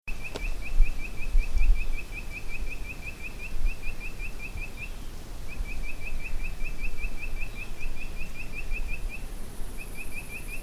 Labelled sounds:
Piratic Flycatcher (Legatus leucophaius)
- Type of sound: song
- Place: Salseiro, Vidal Ramos, Santa Catarina, Brazil
- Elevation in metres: 440
- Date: 2009-10-31